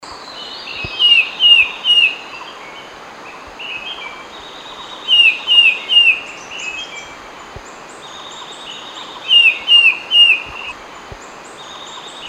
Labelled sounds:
Sultan Tit (Melanochlora sultanea)
- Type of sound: call, song
- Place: Zhemgang, Zhemgang District, Bhutan
- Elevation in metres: 600
- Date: 2020-04-01 08:30
- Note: Amazing view of the species at close range